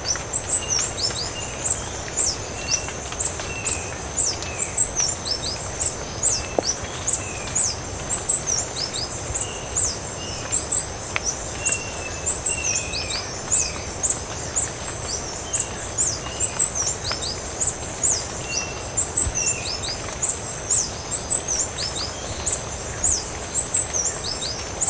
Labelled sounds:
Stripe-throated Hermit (Phaethornis striigularis)
- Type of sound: song